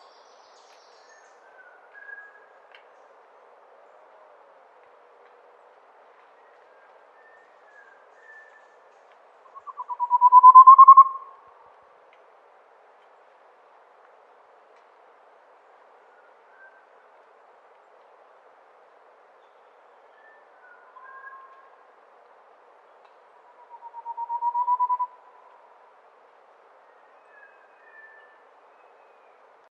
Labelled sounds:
Grey-naped Antpitta (Grallaria griseonucha)
- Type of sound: song